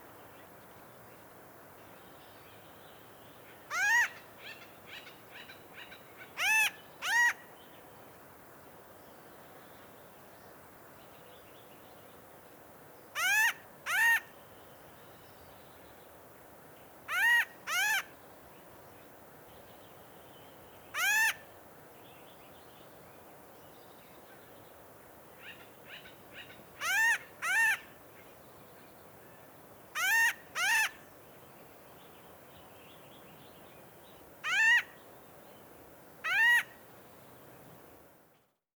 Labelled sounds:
Acorn Woodpecker (Melanerpes formicivorus)
- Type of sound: call